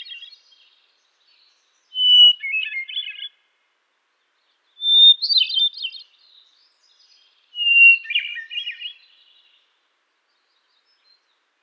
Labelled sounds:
Hermit Thrush (Catharus guttatus)
- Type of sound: song